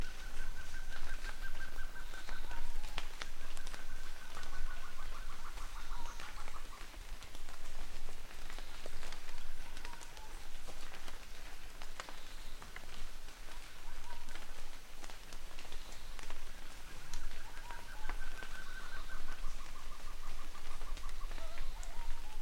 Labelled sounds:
Guianan Trogon (Trogon violaceus)
- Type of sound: song
- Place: Iwokrama forest, Atta Harpy Eagle nest trail, Guyana
- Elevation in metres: 100
- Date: 2010-03-16 11:55
- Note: In Guyana the Violaceous has a faster song than White-tailed Trogon which is the reverse in Ecuador!